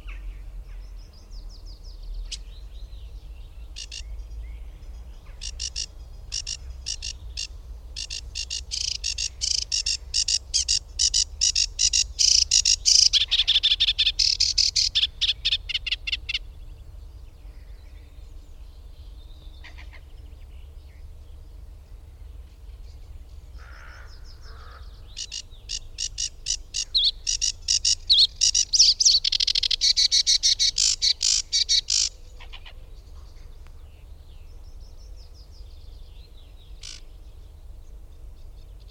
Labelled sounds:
Sedge Warbler (Acrocephalus schoenobaenus)
- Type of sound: song